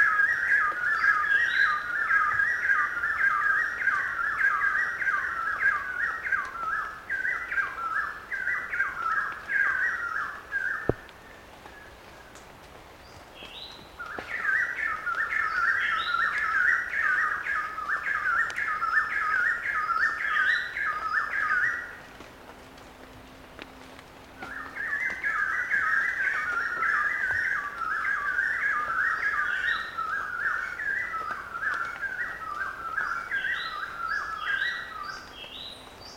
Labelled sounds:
Chestnut Wood Quail (Odontophorus hyperythrus)
- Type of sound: song